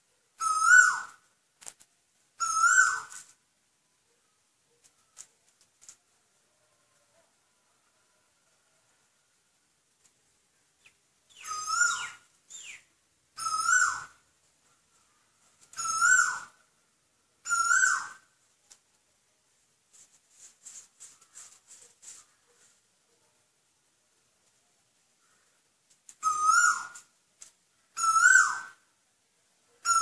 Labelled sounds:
Asian Koel (Eudynamys scolopaceus)
- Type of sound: call